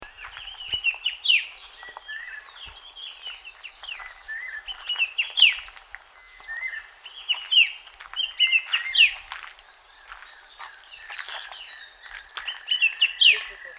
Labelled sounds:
Himalayan Shrike-babbler (Pteruthius ripleyi)
- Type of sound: song
- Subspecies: validirostris
- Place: pangot uttarakhand, India
- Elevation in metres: 2200
- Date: 2016-04-05 09:00